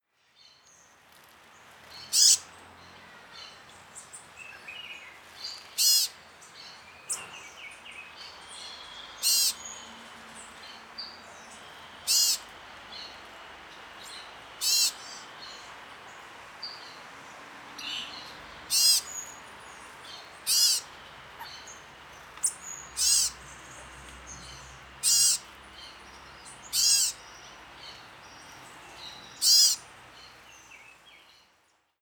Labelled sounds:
Red-legged Honeycreeper (Cyanerpes cyaneus)
- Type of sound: call
- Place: Posada Andrea Christina Heredia Province, Puerto Viejo de Sarapiqui Costa Rica, Costa Rica
- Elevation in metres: 50
- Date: 2017-11-14 11:30